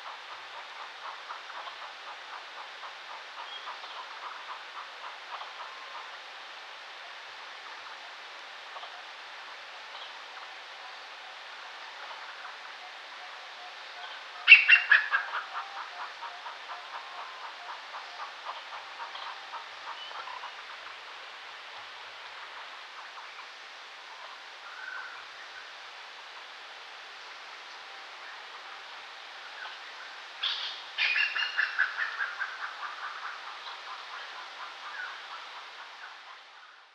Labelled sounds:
Malayan Peacock-Pheasant (Polyplectron malacense)
- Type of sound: call
- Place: Taman Negara, Pahang, Malaysia